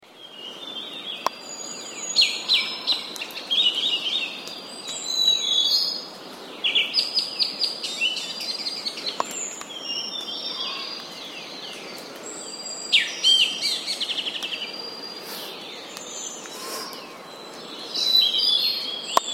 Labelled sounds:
Taiwan Thrush (Turdus niveiceps)
- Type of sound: song
- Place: Lalashan, Taoyuan County, Taiwan
- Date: 2012-04-17
- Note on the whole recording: imitating Besra in between